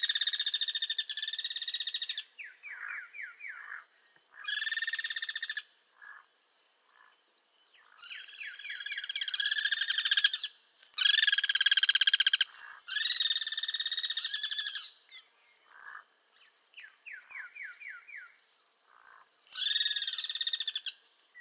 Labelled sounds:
Guira Cuckoo (Guira guira)